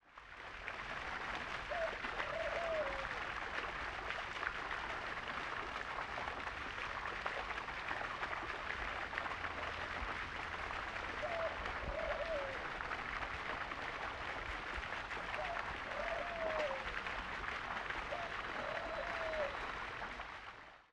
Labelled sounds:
African Collared Dove (Streptopelia roseogrisea)
- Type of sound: song
- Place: Gmina Krzemieniewo (near Nowy Belęcin), leszczyński, Wielkopolskie, Poland
- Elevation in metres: 110
- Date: 2021-08-13 12:00